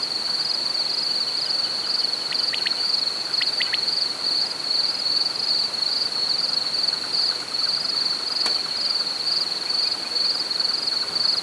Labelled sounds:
Common Quail (Coturnix coturnix)
- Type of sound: song